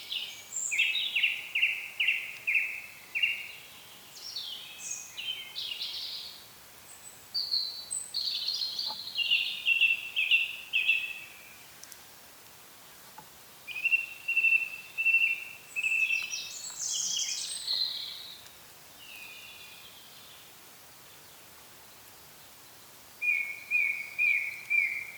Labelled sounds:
Song Thrush (Turdus philomelos)
- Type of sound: song